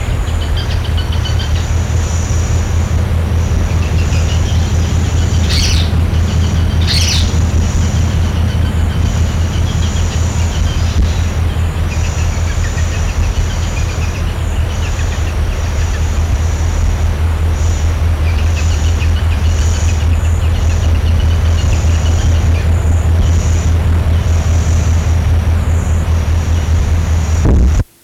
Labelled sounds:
Yap Monarch (Monarcha godeffroyi)
- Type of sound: song
- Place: near Colonia, Yap, Federated States of Micronesia, Micronesia
- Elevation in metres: 100
- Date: 2008-10-18 13:00